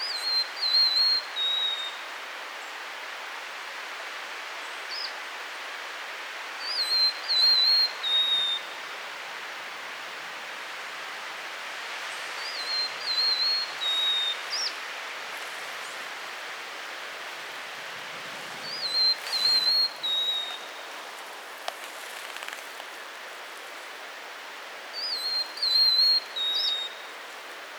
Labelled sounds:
Buff-breasted Mountain Tanager (Dubusia taeniata)
- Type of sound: song